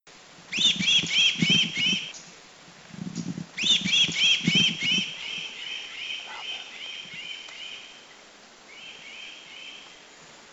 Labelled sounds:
Bar-bellied Cuckooshrike (Coracina striata)
- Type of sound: call
- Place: Subic Bay, Morong, Bataan, Central Luzon, Philippines
- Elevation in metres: 100
- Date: 2010-02-10 10:00